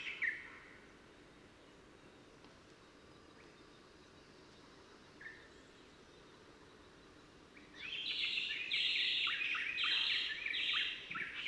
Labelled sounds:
Bronzed Drongo (Dicrurus aeneus)
- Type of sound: song